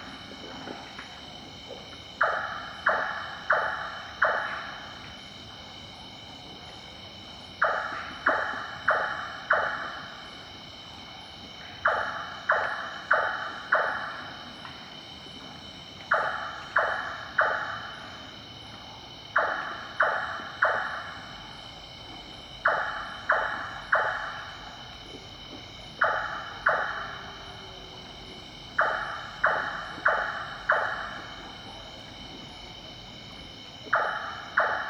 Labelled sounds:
Large-tailed Nightjar (Caprimulgus macrurus)
- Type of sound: song